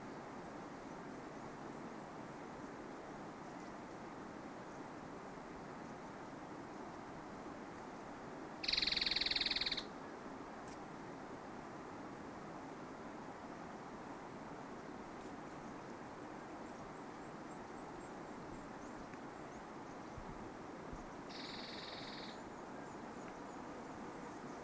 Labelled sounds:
Trilling Tapaculo (Scytalopus parvirostris)
- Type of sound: call